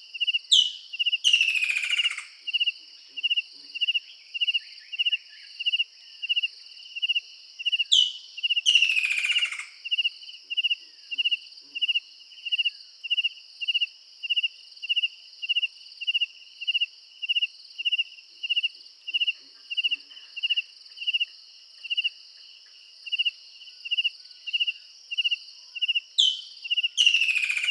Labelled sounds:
Woodland Kingfisher (Halcyon senegalensis)
- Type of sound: call